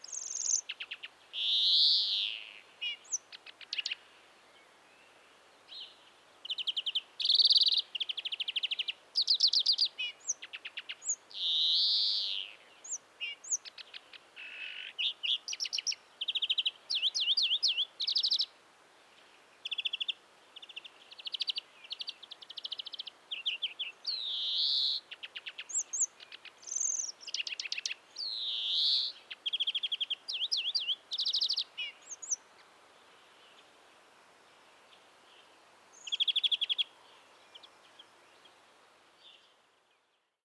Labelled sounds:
European Greenfinch (Chloris chloris)
- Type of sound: song